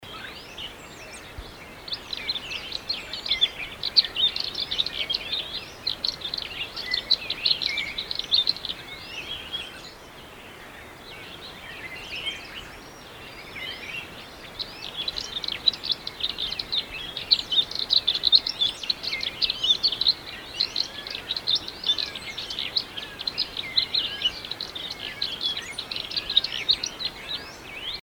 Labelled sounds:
Orange River White-eye (Zosterops pallidus)
- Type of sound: song
- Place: Augrabies Falls National Park, Northern Cape, South Africa
- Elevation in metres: 550
- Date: 2013-09-18 07:00